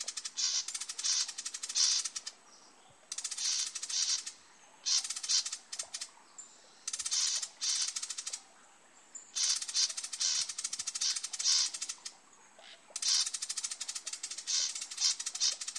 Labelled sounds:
Sinaloa Wren (Thryophilus sinaloa)